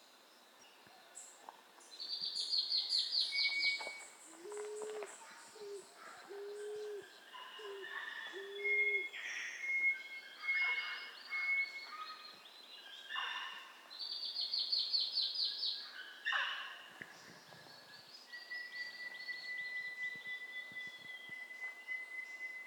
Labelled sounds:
Scaled Pigeon (Patagioenas speciosa)
- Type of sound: song